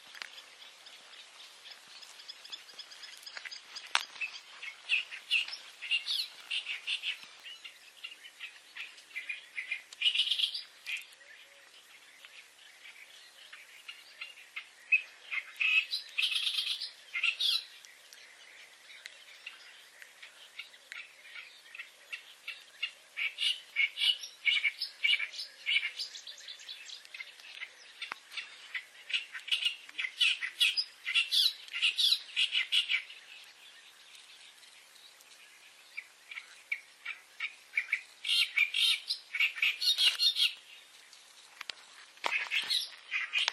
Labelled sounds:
Clamorous Reed Warbler (Acrocephalus stentoreus)
- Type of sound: song